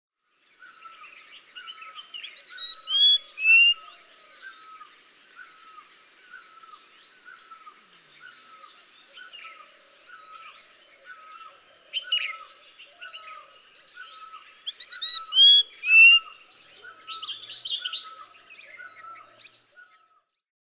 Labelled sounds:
Black-winged Cuckooshrike (Lalage melaschistos)
- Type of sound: Song
- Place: Sattal, Nainital, Uttarakhand, India
- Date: 2019-04-14 08:00